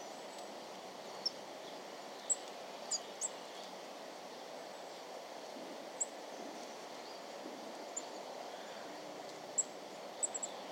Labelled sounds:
Coal Tit (Periparus ater)